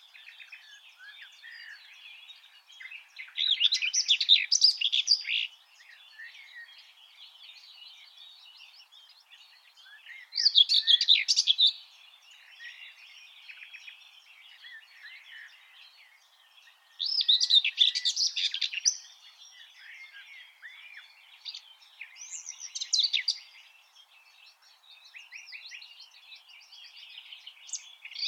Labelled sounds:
Common Whitethroat (Curruca communis)
- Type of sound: song